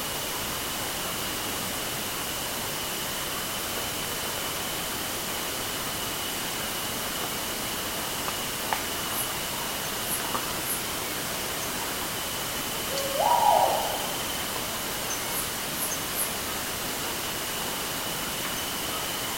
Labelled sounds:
African Wood Owl (Strix woodfordii)
- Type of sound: call